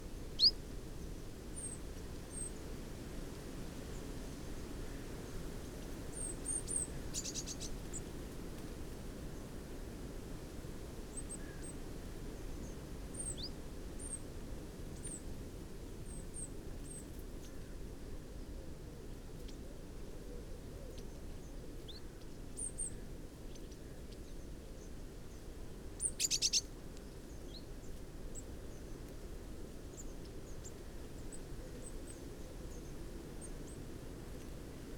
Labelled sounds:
Willow Warbler (Phylloscopus trochilus)
- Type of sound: call
- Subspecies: trochilus
- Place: Ryedale District, (near Helperthorpe), North Yorkshire, England, United Kingdom
- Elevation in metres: 80
- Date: 2019-08-30 07:34